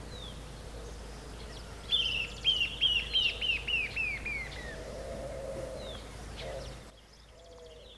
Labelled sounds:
Narrow-billed Woodcreeper (Lepidocolaptes angustirostris)
- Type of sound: song
- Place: Mina Clavero, Córdoba, Argentina
- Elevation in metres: 900
- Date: 2021-10-10 06:55